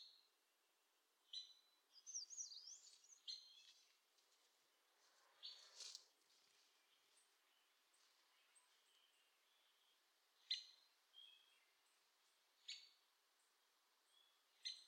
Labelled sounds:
Yellow-browed Warbler (Phylloscopus inornatus)